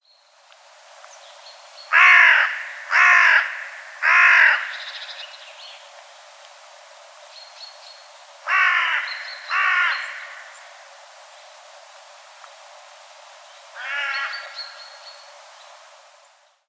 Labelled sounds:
Carrion Crow (Corvus corone)
- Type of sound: call
- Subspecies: corone
- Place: Riesewohld 4, Dithmarschen, Schleswig-Holstein, Germany
- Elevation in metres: 50
- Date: 2013-03-29 08:04
- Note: In mixed forest. Sound was trapped